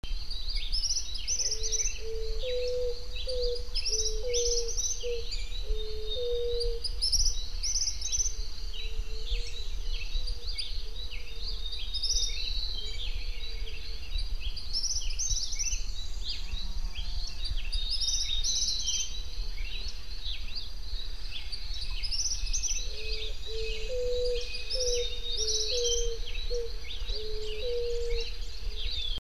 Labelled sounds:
West Peruvian Dove (Zenaida meloda)
- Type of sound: song
- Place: Quebrada Negrahuasi, Zona Reservada Laquipampa, Ferrenafe, Lambayeque, Peru
- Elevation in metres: 650
- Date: 2006-02-13 6:15
- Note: tips tags Log in - Register Switch branch: AMERICAS - ASIA - AFRICA - EUROPE - AUSTRALASIA - WORLD XC8661 :: West Peruvian Dove (Zenaida meloda) Recording data Recordist Willem-Pier Vellinga Date 2006-02-13 Time 6:15 CountryPeru Location Quebrada Negrahuasi, Zona Reservada Laquipampa, Ferrenafe, Lambayeque Longitude W79.29'5" Latitude S6.20'59" Elevation 650 m BackgroundTropical Kingbird (Tyrannus melancholicus), Grey-and-gold Warbler (Basileuterus fraseri) Play recording link to sound file embed this recording Recording quality (A is best, E is worst): A B C D E MP3 file properties Length 29.2 (s) Sampling rate 44100 (Hz) Bitrate of mp3 96000 (bps) Remarks by recordist Sound characteristics Typesong Volume both Speed both Pitch both Length 0-3(s) Number of notes 7-20 Variable no React Discuss this recording